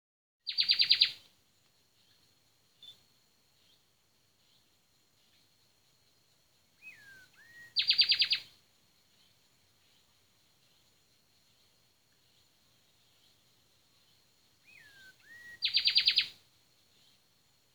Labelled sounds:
Coraya Wren (Pheugopedius coraya)
- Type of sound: song
- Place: Puerto Leguízamo, Puerto Leguízamo, Putumayo, Colombia
- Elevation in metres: 190
- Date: 2016-11-17 07:30
- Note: La vegetación era poca con muchos matorrales alrededor de unos arboles de nacedero. Primero se escuchó, se grabo y luego se uso el mismo canto para llamar al ave. Se logro observar y fotografiar al ave, esta sobrevoló alrededor de nosotros e interpreto diferentes cantos y se poso en una parca seca lo que permitió la clara identificación La grabación fue grabada con un móvil samsung y luego fue convertida en formato M4A a mp3 por conversor online